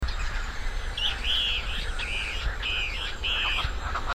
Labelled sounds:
Yellow-bellied Elaenia (Elaenia flavogaster)
- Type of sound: call?
- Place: Juan Guerra, San Martin, Peru
- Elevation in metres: 350
- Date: 2006-09-27 06:00
- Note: 99% certainty, bird not seen